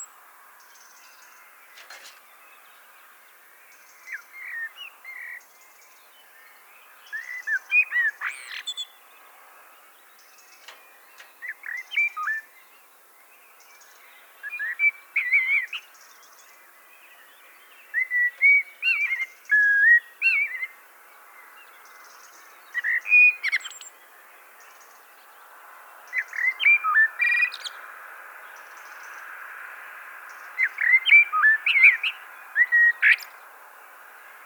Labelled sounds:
Common Blackbird (Turdus merula)